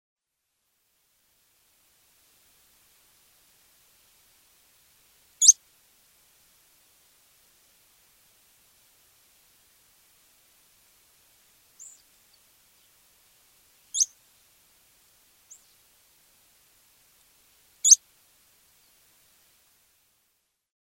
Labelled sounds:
Sharp-billed Canastero (Asthenes pyrrholeuca)
- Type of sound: call
- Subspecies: pyrrholeuca
- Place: Reserva Otamendi, Campana, Buenos Aires, Argentina